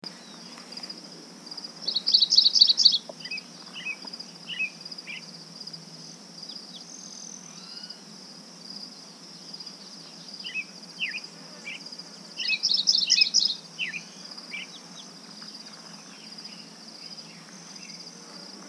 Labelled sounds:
MacGillivray's Warbler (Geothlypis tolmiei)
- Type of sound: song
- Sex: male
- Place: Starsmore Discovery Center, El Paso County, Colorado, United States
- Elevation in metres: 1900
- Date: 2017-06-02 09:20